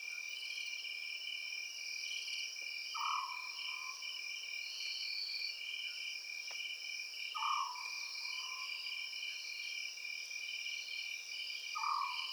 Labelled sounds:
African Scops Owl (Otus senegalensis)
- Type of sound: call